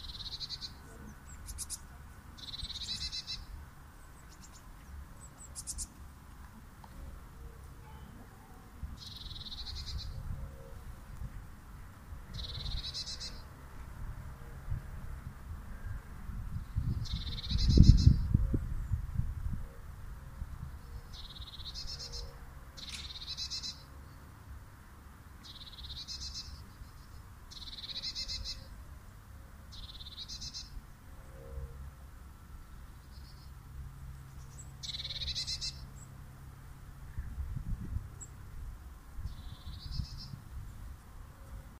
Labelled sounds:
Eurasian Blue Tit (Cyanistes caeruleus)
- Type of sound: song